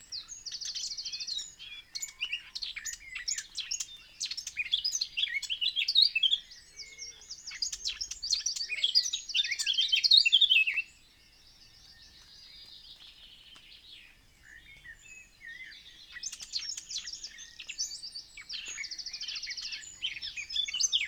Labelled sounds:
Eurasian Blackcap (Sylvia atricapilla)
- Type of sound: song